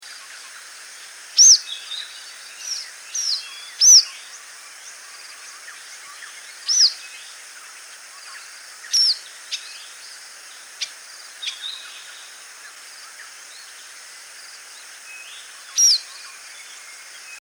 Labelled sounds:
Pacific Swallow (Hirundo tahitica)
- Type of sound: song
- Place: Danum Valley Field Centre, Danum Valley, Sabah, Borneo, Malaysia